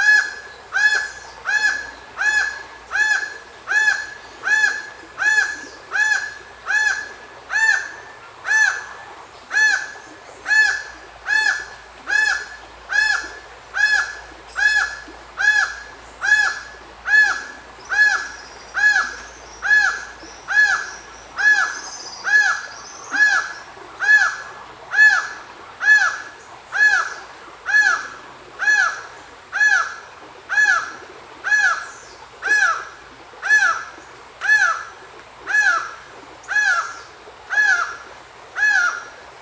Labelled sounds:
Laughing Falcon (Herpetotheres cachinnans)
- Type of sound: call